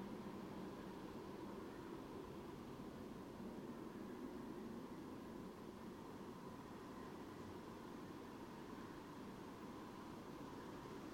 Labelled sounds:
Pink-footed Goose (Anser brachyrhynchus)
- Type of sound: nocturnal flight call